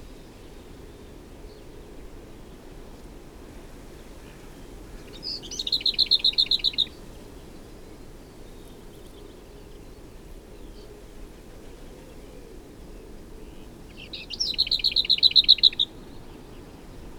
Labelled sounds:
Lesser Whitethroat (Curruca curruca)
- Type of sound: song